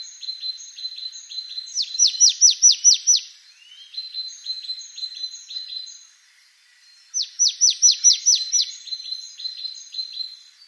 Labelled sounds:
Marsh Tit (Poecile palustris)